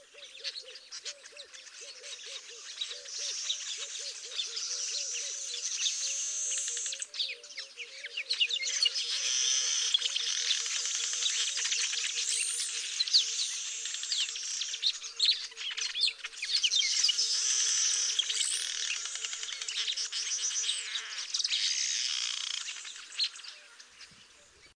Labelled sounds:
Vieillot's Black Weaver (Ploceus nigerrimus)
- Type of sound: song